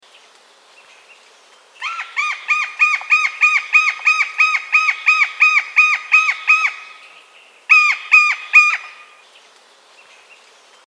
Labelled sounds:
Henst's Goshawk (Accipiter henstii)
- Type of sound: call
- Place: Bemenavika, Madagascar
- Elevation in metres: 1700
- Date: 2012-10-17
- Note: close to it's nest